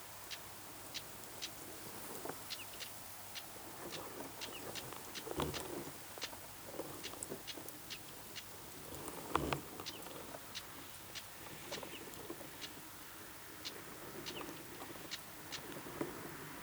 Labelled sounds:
Booted Warbler (Iduna caligata)